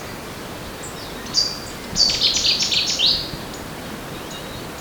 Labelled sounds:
Cetti's Warbler (Cettia cetti)
- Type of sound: song
- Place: Vila Nova de Cacela (near Tavira), Vila Real de Santo António, Faro, Portugal
- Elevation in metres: 0
- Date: 2019-03-11 18:24